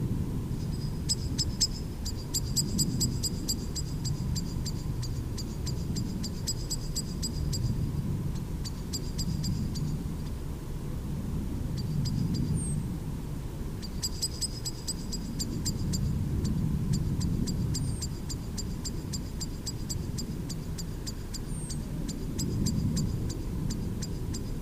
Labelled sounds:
Common Blackbird (Turdus merula)
- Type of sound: alarm call
- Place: Roosendaal, Roosendaal, Noord-Brabant, Netherlands
- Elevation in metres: 10
- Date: 2020-09-30 19:49